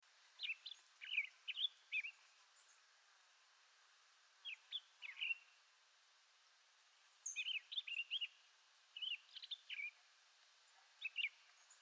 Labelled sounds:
Townsend's Solitaire (Myadestes townsendi)
- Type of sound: call, song, subsong, audible wingbeats
- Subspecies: townsendi
- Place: Silver Creek, Cave Creek Canyon, Cochise County, Arizona, United States
- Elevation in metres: 1500
- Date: 2022-10-27 08:30